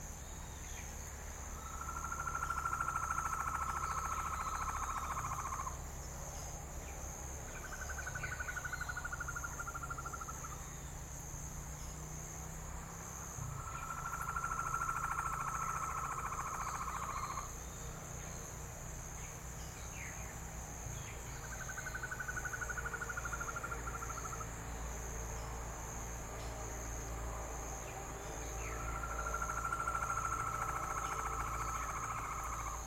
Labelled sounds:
Masked Antpitta (Hylopezus auricularis)
- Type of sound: song
- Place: Puerto Hamburgo, Riberalta, Beni, Bolivia
- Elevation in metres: 155
- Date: 2011-09-18 09:30
- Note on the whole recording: Individual #10. After playback. Distance to mic. 8m, countersinging with indiv. #6 in background. Bad motorcycle noise